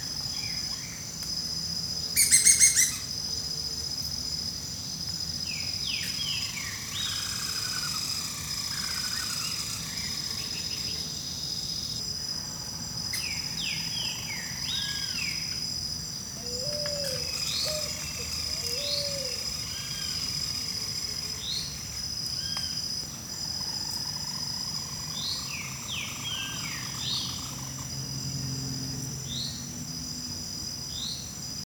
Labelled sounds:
Sepia-capped Flycatcher (Leptopogon amaurocephalus)